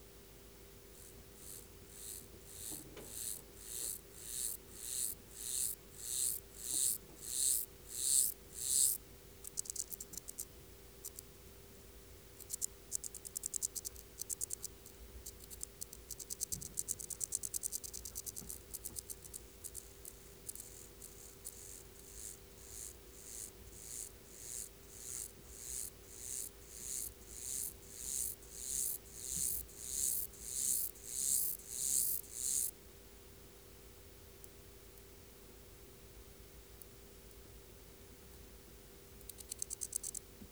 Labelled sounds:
Mottled Grasshopper (Myrmeleotettix maculatus)